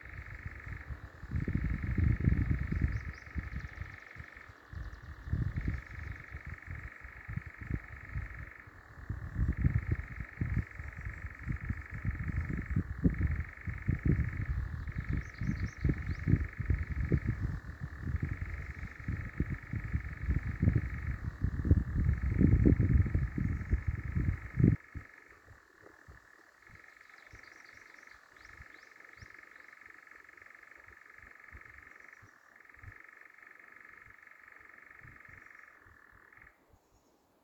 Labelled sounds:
European Nightjar (Caprimulgus europaeus)
- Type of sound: song